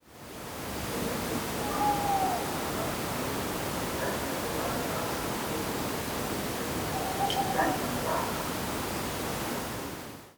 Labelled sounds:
Tawny Owl (Strix aluco)
- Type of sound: call
- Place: Urbanização Mato Santo Espírito, Tavira, Faro, Portugal
- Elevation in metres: 30
- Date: 2020-10-24 00:52